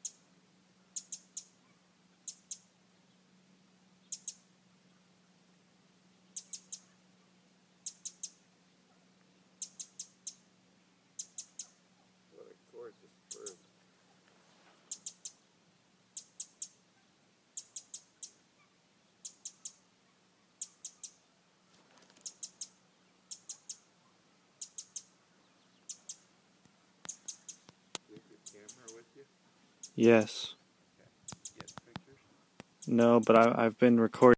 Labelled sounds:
Pacific Wren (Troglodytes pacificus)
- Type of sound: call